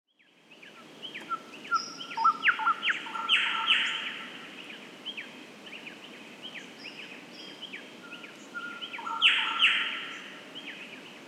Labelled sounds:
Grey Shrikethrush (Colluricincla harmonica)
- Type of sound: song
- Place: Lune River, Huon Valley Council, Tasmania, Australia
- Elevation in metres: 50
- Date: 2020-11-19 16:00